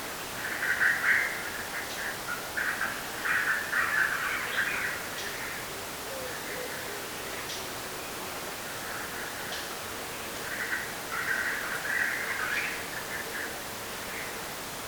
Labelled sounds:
Little Greenbul (Eurillas virens)
- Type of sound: song
- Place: Suni camp, Chita Forest, southern Udzungwa Scarp, Tanzania
- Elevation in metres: 1502
- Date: 2019-07-14 17:48